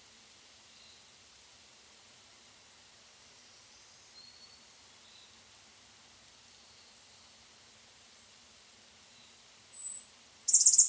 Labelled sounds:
Blackburnian Warbler (Setophaga fusca)
- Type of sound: song